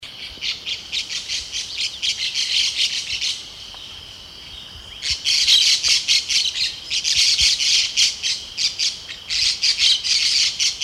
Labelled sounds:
Cobalt-winged Parakeet (Brotogeris cyanoptera)
- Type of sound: call
- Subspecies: cyanoptera
- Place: Zamora-Chinchipe: 1-2 km W Shaimi, Nangaritza Valley, Ecuador
- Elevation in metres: 930
- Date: 2007-03-31 07:50
- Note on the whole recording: Perched group. Clearing in humid forest